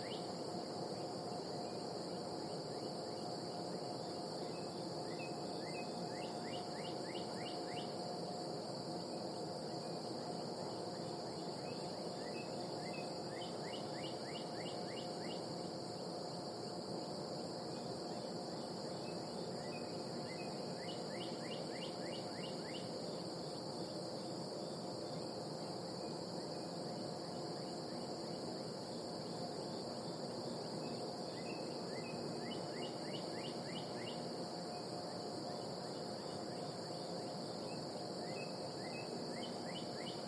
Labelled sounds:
Northern Cardinal (Cardinalis cardinalis)